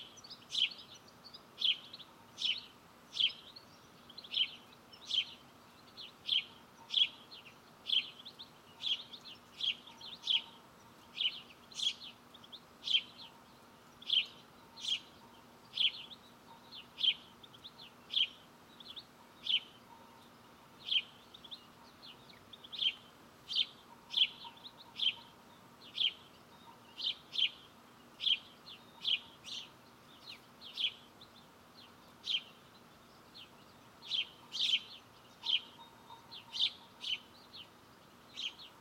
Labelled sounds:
House Sparrow (Passer domesticus)